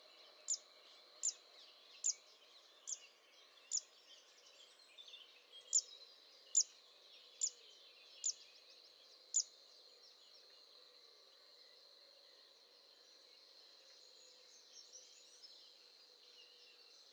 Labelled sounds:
Zitting Cisticola (Cisticola juncidis)
- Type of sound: song
- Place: Gif-sur-Yvette, Essonne, Île-de-France, France
- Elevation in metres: 70
- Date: 2020-06-20 05:00